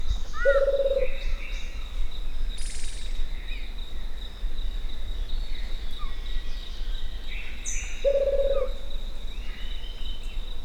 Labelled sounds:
Rufous-capped Motmot (Baryphthengus ruficapillus)
- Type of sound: song
- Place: Bandeira, Minas Gerais, Brazil
- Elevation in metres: 400
- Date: 2016-09-19 07:00